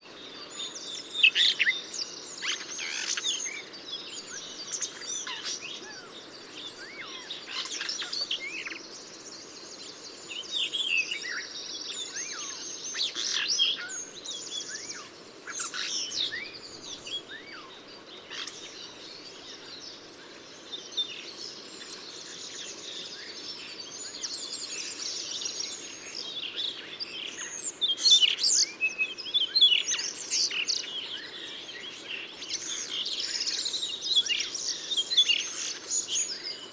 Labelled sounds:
Blue Rock Thrush (Monticola solitarius)
- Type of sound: song
- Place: PN de Monfrague, Extremadura, Spain
- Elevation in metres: 280
- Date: 2013-04-03 09:19
- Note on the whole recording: Song of male woo female